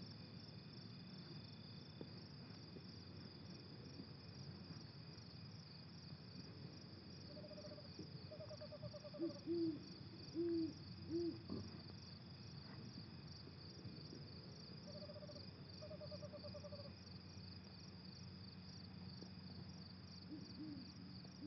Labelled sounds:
Western Screech Owl (Megascops kennicottii)
- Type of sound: song